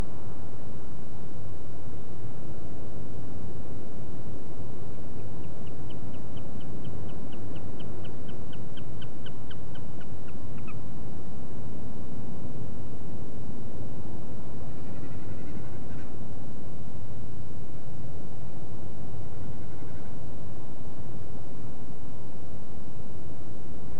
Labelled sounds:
Common Snipe (Gallinago gallinago)
- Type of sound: nocturnal flight call
- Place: Tacumshane, Wexford, County Wexford, Ireland
- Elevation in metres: 0
- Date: 2022-03-16 02:00